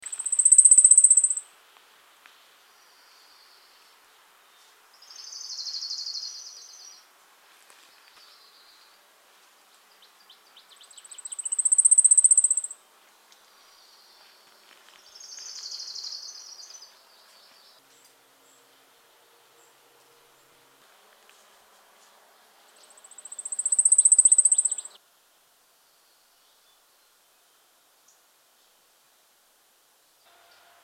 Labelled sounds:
Blackpoll Warbler (Setophaga striata)
- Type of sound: song
- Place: Denali Viewpoint South (near Trapper Creek), Matanuska-Susitna, Alaska, United States
- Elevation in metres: 200
- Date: 2015-05-30 11:46